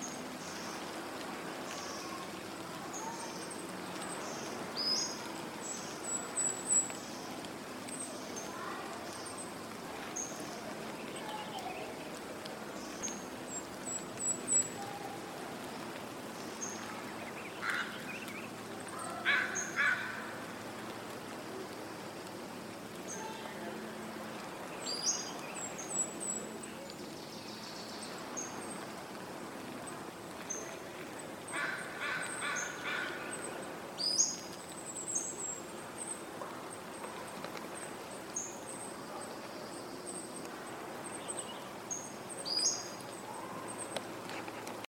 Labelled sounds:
Golden-crowned Kinglet (Regulus satrapa)
- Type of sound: song